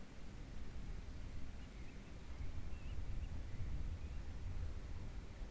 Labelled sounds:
Common Ringed Plover (Charadrius hiaticula)
- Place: Amersfoort, Amersfoort, Utrecht, Netherlands
- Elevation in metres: 10
- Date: 2021-08-26 01:00